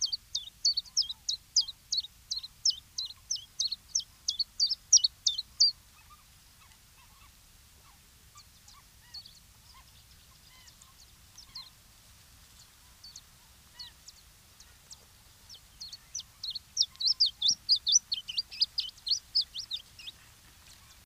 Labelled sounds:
Common Chiffchaff (Phylloscopus collybita)
- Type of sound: song